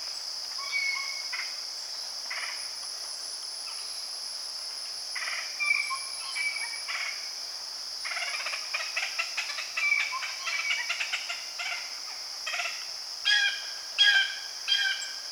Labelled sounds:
Red-headed Woodpecker (Melanerpes erythrocephalus)
- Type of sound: call